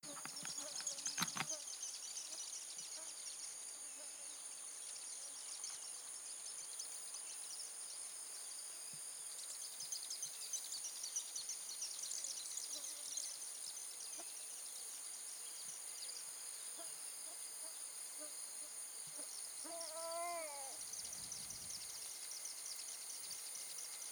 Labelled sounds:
Glossy Swiftlet (Collocalia esculenta)
- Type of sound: call
- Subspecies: uropygialis
- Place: Cook's Bay lower northern river plantation, Vanuatu
- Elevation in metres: 17
- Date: 2020-12-17 17:27